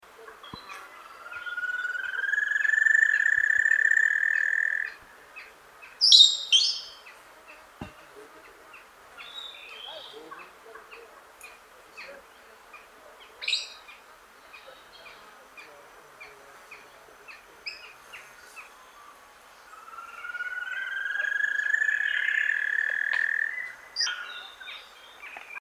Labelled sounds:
Scaly-throated Honeyguide (Indicator variegatus)
- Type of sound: song
- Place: Wondo Genet, Oromia, Ethiopia
- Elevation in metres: 2100
- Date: 2015-12-23